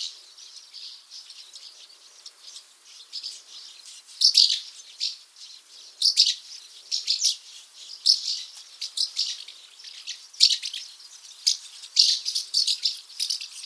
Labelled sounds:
Common House Martin (Delichon urbicum)